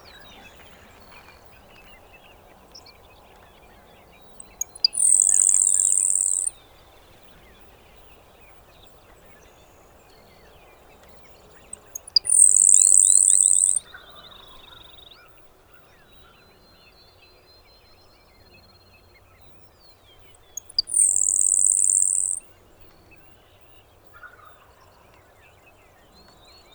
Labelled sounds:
Grasshopper Sparrow (Ammodramus savannarum)
- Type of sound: song